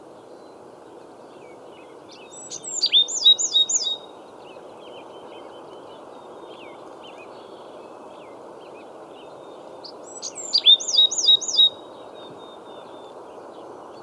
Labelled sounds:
Bewick's Wren (Thryomanes bewickii)
- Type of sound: song
- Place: Olympia, Thurston County, Washington, United States
- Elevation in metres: 40
- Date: 2019-04-03 06:45